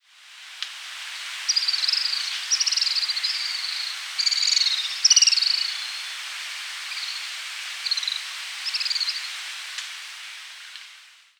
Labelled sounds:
House Swift (Apus nipalensis)
- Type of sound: flight call
- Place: Mae Fah Luang Arboretum (near Tambon Mae Fa Luang), Mae Fa Luang District, Chang Wat Chiang Rai, Thailand
- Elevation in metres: 1500
- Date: 2023-04-13 17:40